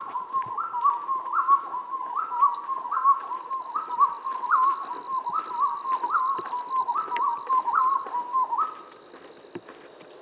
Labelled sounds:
Spotted Wood Quail (Odontophorus guttatus)
- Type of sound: song
- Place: Mexico, Oaxaca, Road 175 Km 90- 80
- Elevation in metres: 2600
- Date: 2023-11-23 10:38